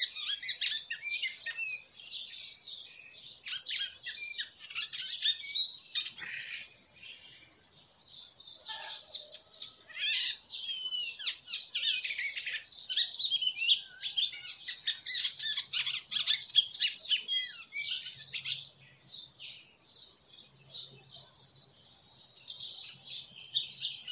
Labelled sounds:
Icterine Warbler (Hippolais icterina)
- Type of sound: song